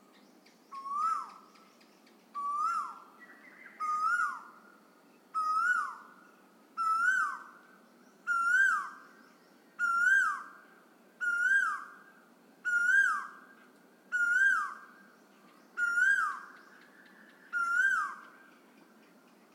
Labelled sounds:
Asian Koel (Eudynamys scolopaceus)
- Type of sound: song